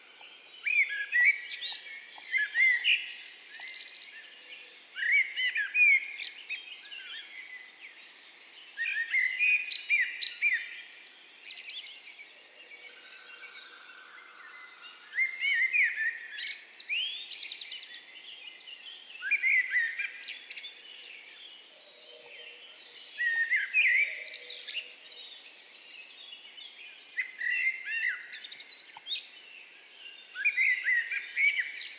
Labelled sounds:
Common Blackbird (Turdus merula)
- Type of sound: song
- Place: Stolowe Mts. NP, kłodzki, Województwo dolnośląskie, Poland
- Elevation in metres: 750
- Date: 2019-06-04 04:15